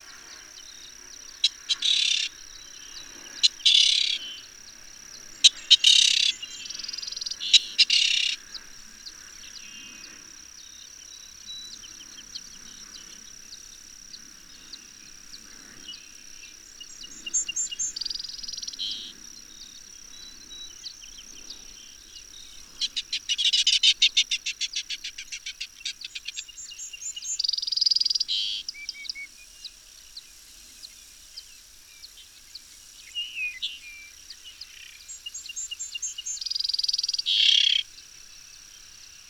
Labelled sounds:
Aztec Rail (Rallus tenuirostris)
- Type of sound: song
- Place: Nabor Carillo, Estado de México, Mexico
- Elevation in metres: 2200
- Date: 2018-06-19 07:00